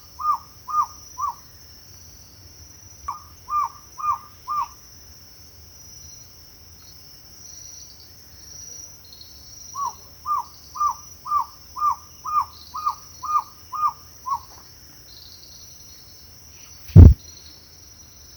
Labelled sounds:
African Barred Owlet (Glaucidium capense)
- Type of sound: call